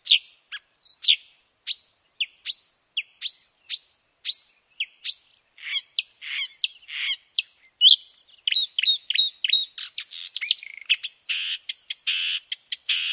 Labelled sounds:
Marsh Warbler (Acrocephalus palustris)